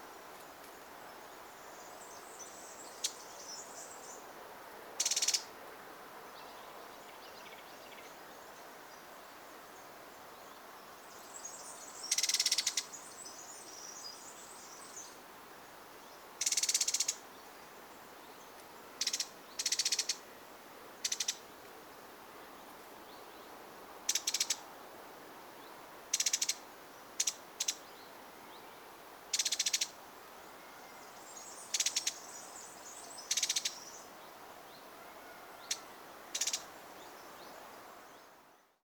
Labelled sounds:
Eurasian Wren (Troglodytes troglodytes)
- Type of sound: call